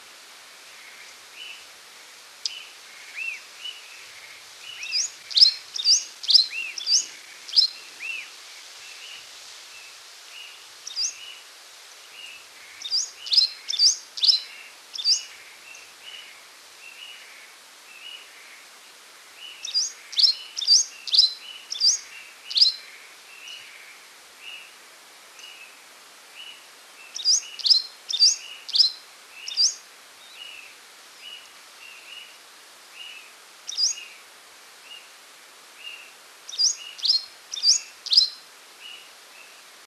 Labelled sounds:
Patagonian Sierra Finch (Phrygilus patagonicus)